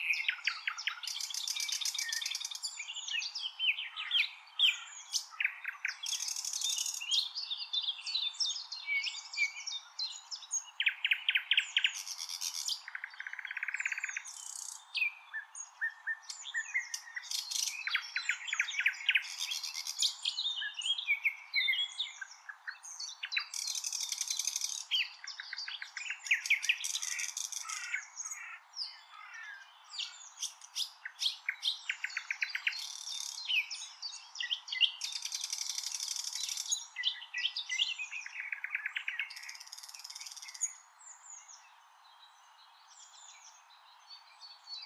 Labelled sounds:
Thrush Nightingale (Luscinia luscinia)
- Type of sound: song